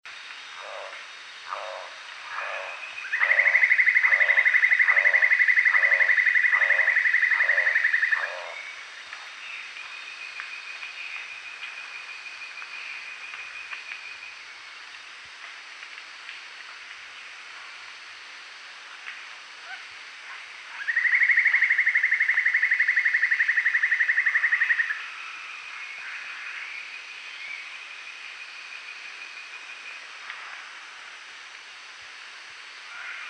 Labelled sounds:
White-necked Puffbird (Notharchus hyperrhynchus)
- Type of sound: song
- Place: Parque Estadual Chandless, Santa Rosa do Purus, Acre, Brazil
- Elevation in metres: 250
- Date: 2008-08-03 10:00
- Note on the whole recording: DCB 623-4